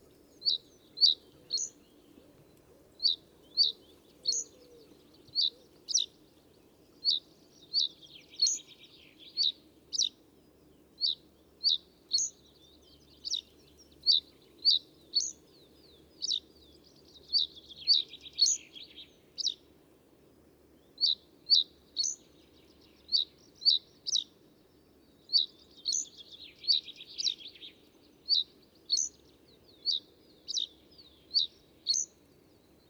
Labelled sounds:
Common Reed Bunting (Emberiza schoeniclus)
- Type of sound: song